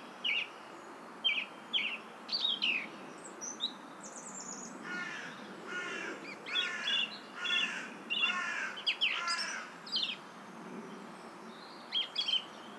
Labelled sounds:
Song Thrush (Turdus philomelos)
- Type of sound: song